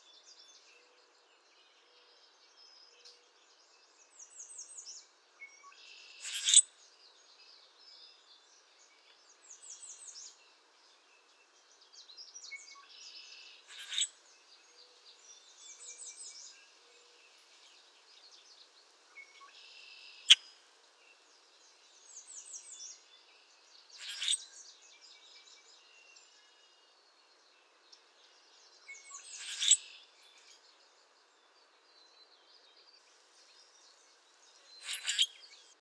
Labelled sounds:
Common Grackle (Quiscalus quiscula)
- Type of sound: call